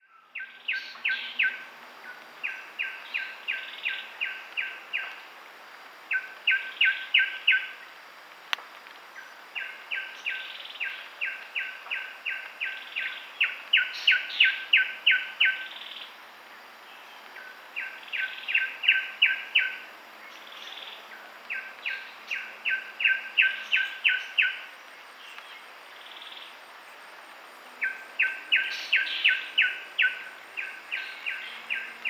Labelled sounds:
Pin-striped Tit-Babbler (Mixornis gularis)
- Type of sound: call, song
- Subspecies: connectens
- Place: Telecom Road, Wang Mai village, Chumphon, Thailand
- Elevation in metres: 380
- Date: 2018-10-20 11:22